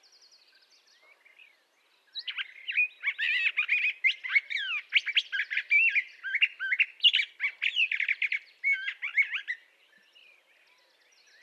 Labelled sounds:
Curve-billed Thrasher (Toxostoma curvirostre)
- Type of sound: song